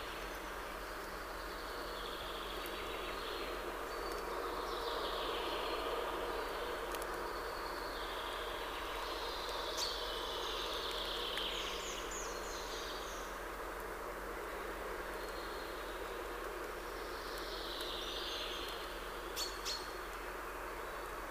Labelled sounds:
European Crested Tit (Lophophanes cristatus)